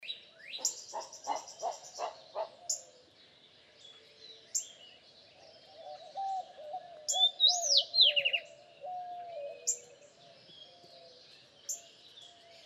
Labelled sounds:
Bare-throated Tiger Heron (Tigrisoma mexicanum)
- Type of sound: call
- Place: Presa Chiculi, Rio Yaqui, Sonora, Mexico
- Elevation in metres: 40
- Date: 2018-05-09 08:36
- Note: not seen (species present, but not seen actually vocalizing)